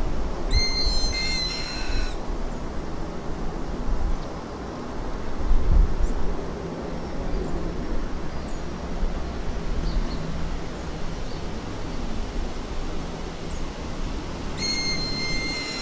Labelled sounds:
Harris's Hawk (Parabuteo unicinctus)
- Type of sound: call